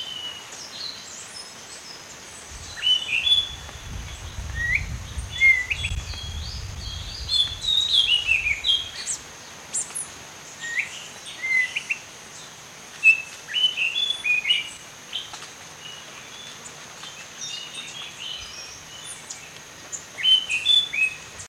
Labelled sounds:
Yellow-backed Oriole (Icterus chrysater)
- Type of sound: song